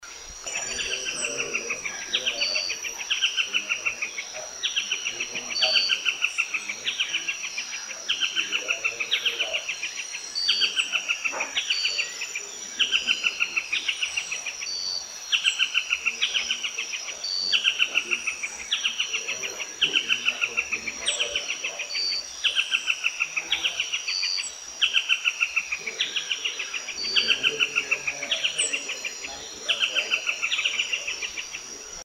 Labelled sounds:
Chiriqui Foliage-gleaner (Automolus exsertus)
- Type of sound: song
- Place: Bosque del Rio Tigre Lodge, Osa Peninsula, Costa Rica
- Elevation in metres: 130
- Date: 2014-01-22 07:00